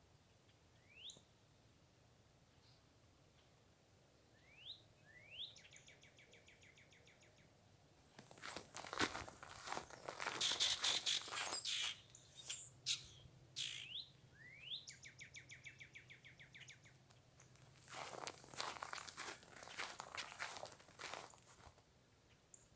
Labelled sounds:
Northern Cardinal (Cardinalis cardinalis)
- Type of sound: song